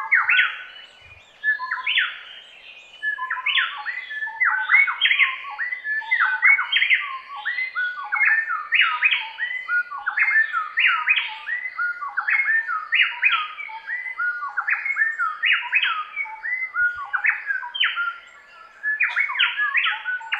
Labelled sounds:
Whiskered Wren (Pheugopedius mystacalis)
- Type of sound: song